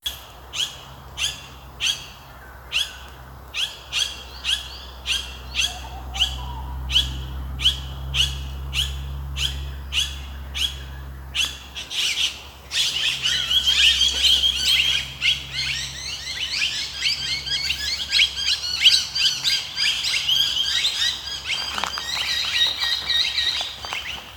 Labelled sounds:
Blue-faced Honeyeater (Entomyzon cyanotis)
- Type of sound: alarm call
- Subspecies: cyanotis
- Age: adult
- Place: Aspley, Brisbane City, Queensland, Australia
- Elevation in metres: 30
- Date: 2020-08-05 11:47
- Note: pair calling while harassing a perched Grey Goshawk; one of the Blue-Faceds attacks the Goshawk which flies off pursued by honeyeaters who are joined by some Noisy Miners